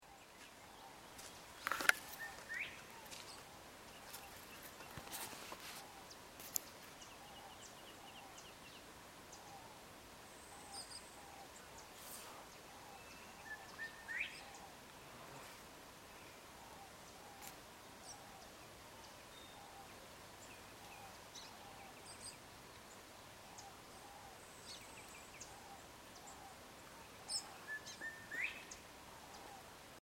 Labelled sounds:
Spot-bellied Bobwhite (Colinus leucopogon)
- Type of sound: song
- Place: 6 km west of Coyoles, Yoro, Honduras
- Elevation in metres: 170
- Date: 2014-01-22 10:00
- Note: Dry scrub and pasturelands